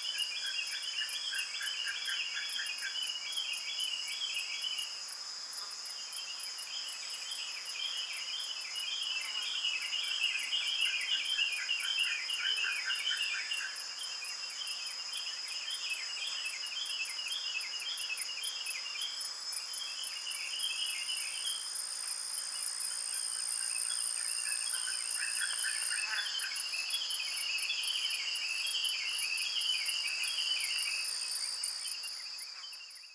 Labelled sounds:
Grey Longbill (Macrosphenus concolor)
- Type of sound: song